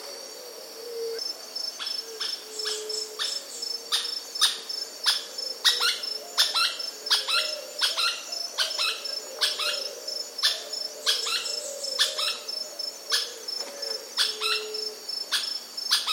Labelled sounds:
White-eyed Foliage-gleaner (Automolus leucophthalmus)
- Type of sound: call, duet
- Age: adult
- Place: Parque Estadual Lago Azul, Campo Mourão, Paraná, Brazil
- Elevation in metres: 650
- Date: 2020-07-21 17:30